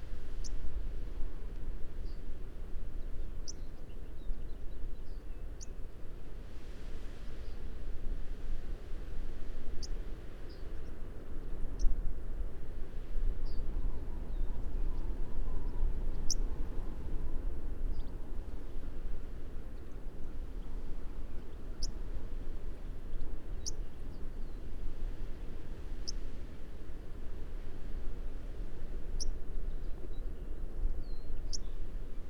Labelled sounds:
Corn Bunting (Emberiza calandra)
- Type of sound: call